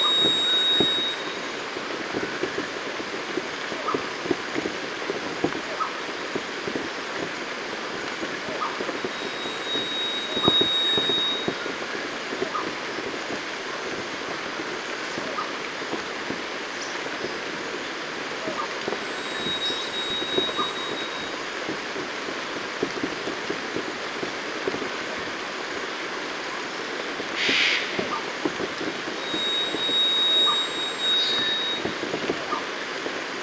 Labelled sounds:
Glossy-mantled Manucode (Manucodia ater)
- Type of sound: song